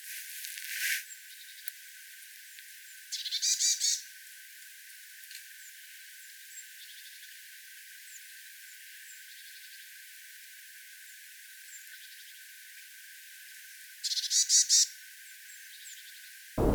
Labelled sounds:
Eurasian Blue Tit (Cyanistes caeruleus)